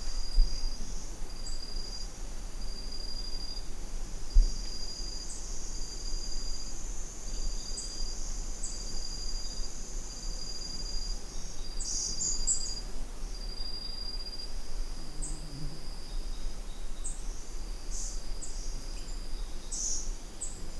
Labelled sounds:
Roraiman Flycatcher (Myiophobus roraimae)
- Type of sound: song